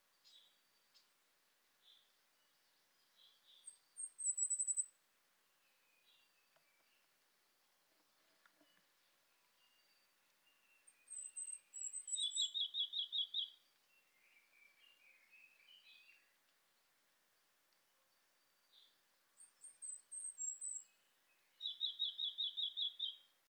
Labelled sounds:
Chestnut-crowned Warbler (Phylloscopus castaniceps)
- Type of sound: song